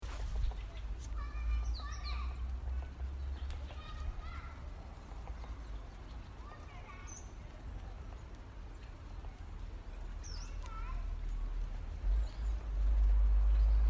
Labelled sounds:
Yellow-browed Warbler (Phylloscopus inornatus)
- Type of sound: call
- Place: Stockholm, Stockholm Municipality, Stockholms län, Sweden
- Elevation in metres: 30
- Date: 2020-10-06 12:54